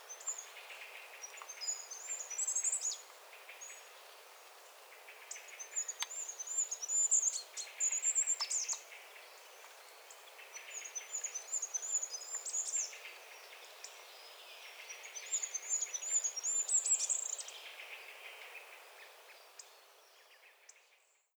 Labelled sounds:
Goldcrest (Regulus regulus)
- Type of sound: song